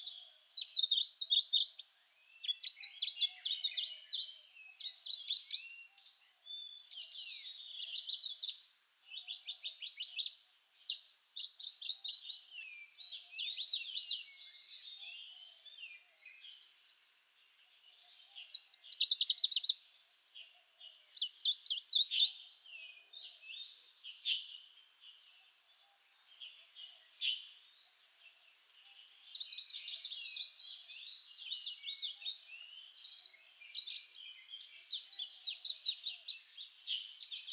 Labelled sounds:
Pallas's Leaf Warbler (Phylloscopus proregulus)
- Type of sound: song